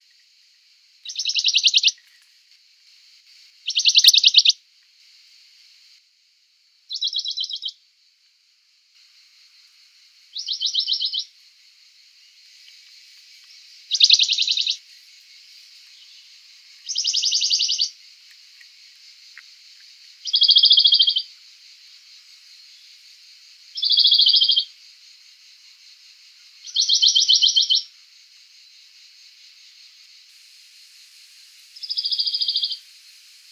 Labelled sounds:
Western Bonelli's Warbler (Phylloscopus bonelli)
- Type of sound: song
- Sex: male
- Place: Greccio, Provincia di Rieti, Lazio, Italy
- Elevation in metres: 750
- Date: 2015-07-06 18:00